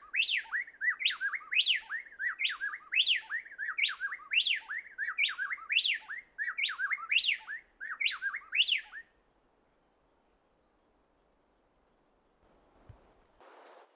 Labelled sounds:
Plain-tailed Wren (Pheugopedius euophrys)
- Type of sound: duet